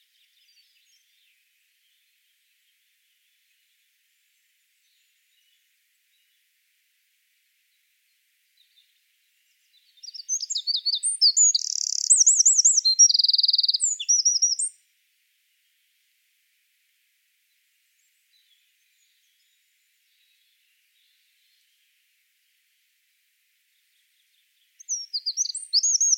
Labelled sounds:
Eurasian Wren (Troglodytes troglodytes)
- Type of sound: song